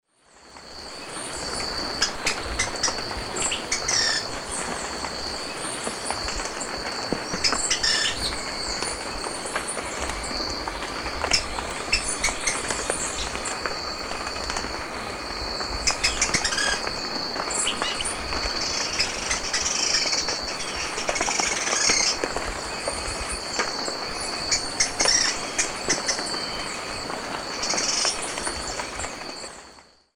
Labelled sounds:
Black-and-white Tody-Flycatcher (Poecilotriccus capitalis)
- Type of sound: call
- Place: Napo: 3 km NW Guagua Sumaco, Ecuador
- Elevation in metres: 1260
- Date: 1998-08-05